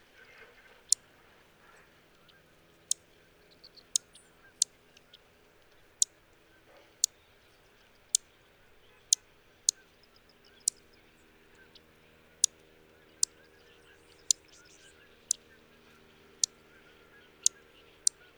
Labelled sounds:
Savannah Sparrow (Passerculus sandwichensis)
- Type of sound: call